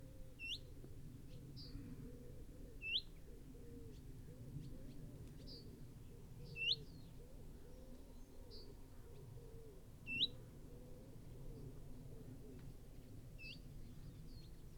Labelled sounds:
Willow Warbler (Phylloscopus trochilus)
- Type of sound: call
- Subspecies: trochilus
- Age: adult
- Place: Ryedale District, (near West Lutton), North Yorkshire, England, United Kingdom
- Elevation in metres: 90
- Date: 2019-08-03 07:40